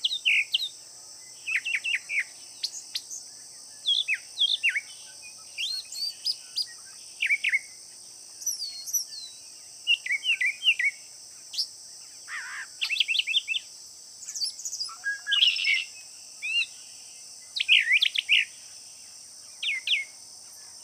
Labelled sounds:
Brown Thrasher (Toxostoma rufum)
- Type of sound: song